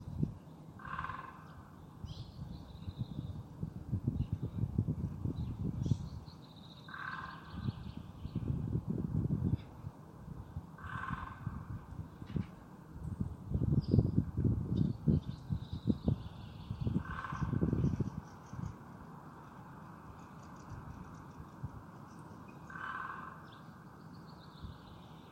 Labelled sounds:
Great Spotted Woodpecker (Dendrocopos major)
- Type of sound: drumming
- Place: Vasaparken, Stockholm (near Stockholm), Stockholm Municipality, Stockholms län, Sweden
- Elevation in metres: 30
- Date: 2021-04-18 06:30